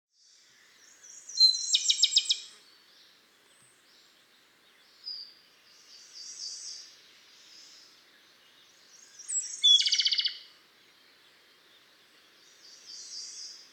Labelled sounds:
Japanese Robin (Larvivora akahige)
- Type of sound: song
- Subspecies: tanensis
- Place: Tairo-Ike, Miyakejima, Japan
- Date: 2015-05-21 9:00